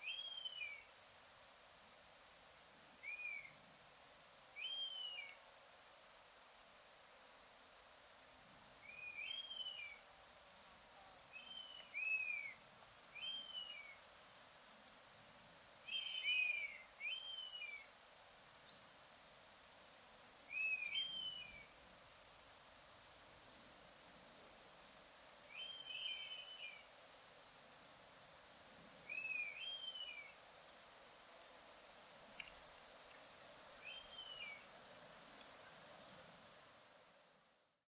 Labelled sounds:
European Honey Buzzard (Pernis apivorus)